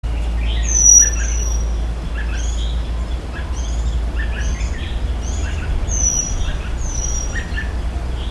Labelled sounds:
Blue Whistling Thrush (Myophonus caeruleus)
- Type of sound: call
- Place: Hong Kong, China
- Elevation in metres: 200
- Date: 2021-04-18 15:30